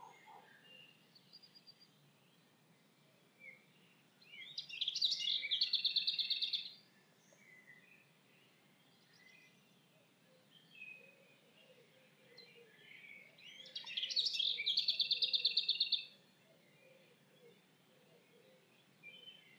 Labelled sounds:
Lesser Whitethroat (Curruca curruca)
- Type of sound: song